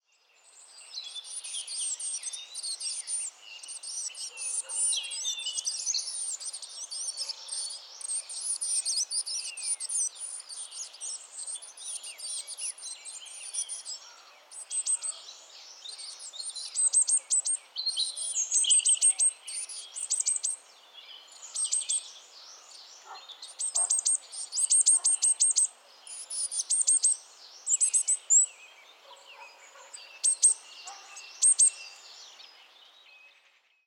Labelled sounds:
Coal Tit (Periparus ater)
- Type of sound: High pitched calls, subsong?
- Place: Xinzo, Brión, A Coruña, Galicia, Spain
- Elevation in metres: 100
- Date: 2024-02-05 18:30